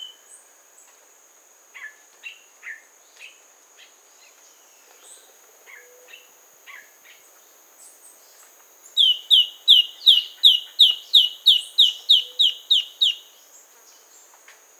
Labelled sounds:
Bare-crowned Antbird (Gymnocichla nudiceps)
- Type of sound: song